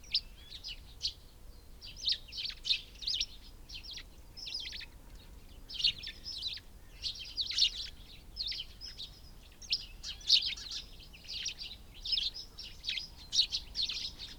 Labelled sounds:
Eurasian Tree Sparrow (Passer montanus)
- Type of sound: call